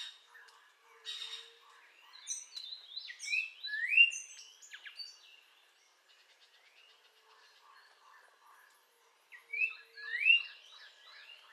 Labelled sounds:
Cinnamon-bellied Saltator (Saltator grandis)